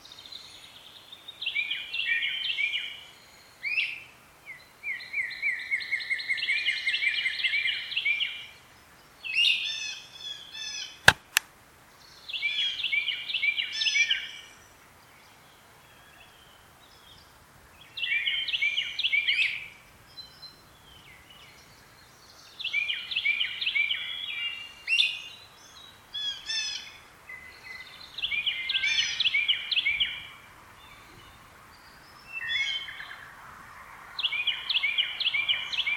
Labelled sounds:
Carolina Wren (Thryothorus ludovicianus)
- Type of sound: song
- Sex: male
- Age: adult
- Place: Brookville Township (near Brookville), Franklin County, Indiana, United States
- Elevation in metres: 240
- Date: 2022-05-04 09:19
- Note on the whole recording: Bird singing from wooded corridor with dense understory